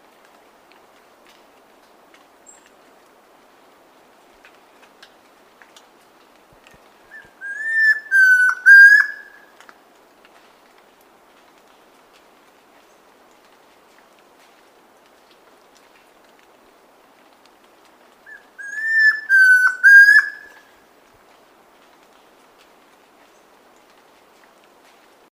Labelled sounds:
Chestnut-crowned Antpitta (Grallaria ruficapilla)
- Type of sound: song